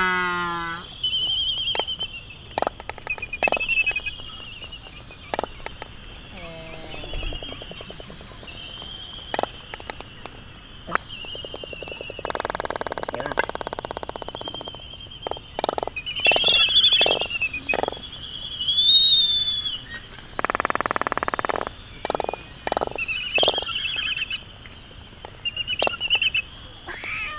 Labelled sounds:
Laysan Albatross (Phoebastria immutabilis)